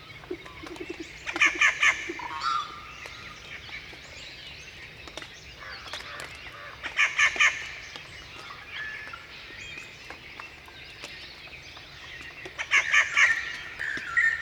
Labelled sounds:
Rufous Treepie (Dendrocitta vagabunda)